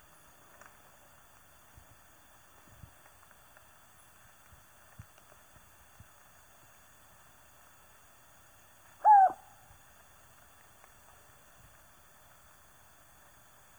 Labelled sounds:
Collared Scops Owl (Otus lettia)